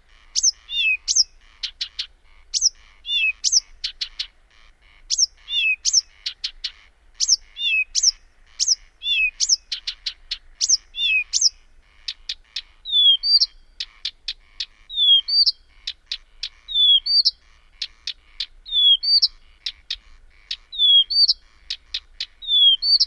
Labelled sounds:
Blyth's Reed Warbler (Acrocephalus dumetorum)
- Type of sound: song